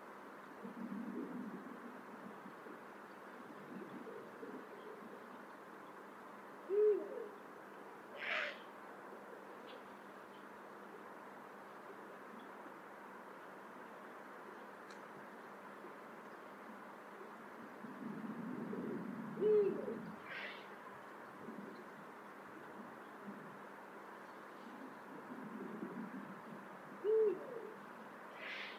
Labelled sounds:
Eurasian Eagle-Owl (Bubo bubo)